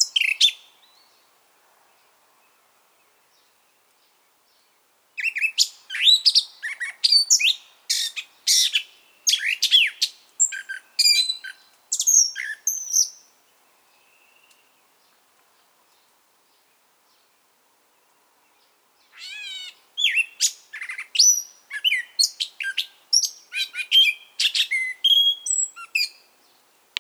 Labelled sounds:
Grey Catbird (Dumetella carolinensis)
- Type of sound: song